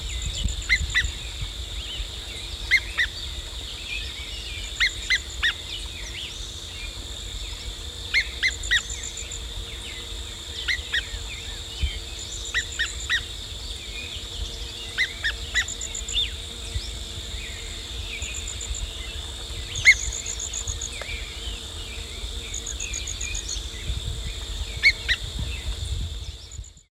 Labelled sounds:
Maranon Crescentchest (Melanopareia maranonica)
- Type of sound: call